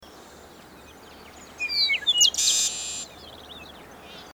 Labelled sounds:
Peruvian Meadowlark (Leistes bellicosus)
- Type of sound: song
- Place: Valle del rio Lluta, XV Region, Chile
- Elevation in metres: 160
- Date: 2015-09-29 09:00
- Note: song from a perch (distinct from the song emited during flying display)